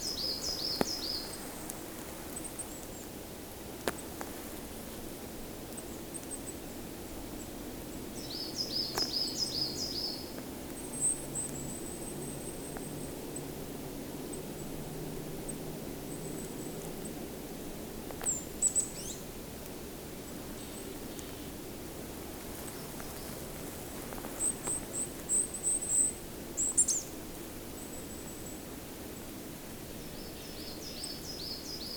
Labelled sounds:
Coal Tit (Periparus ater)
- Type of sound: song